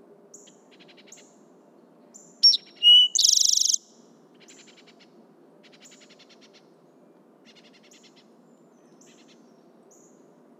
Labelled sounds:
Eastern Towhee (Pipilo erythrophthalmus)
- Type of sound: song